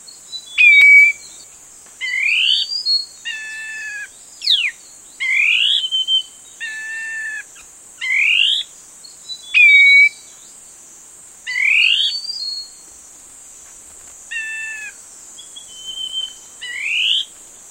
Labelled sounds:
Streaked Wren-Babbler (Gypsophila brevicaudata)
- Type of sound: call, song
- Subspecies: leucosticta
- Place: Genting Highlands, Bentong, Selangor, Malaysia
- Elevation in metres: 1700
- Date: 2013-09-13 09:30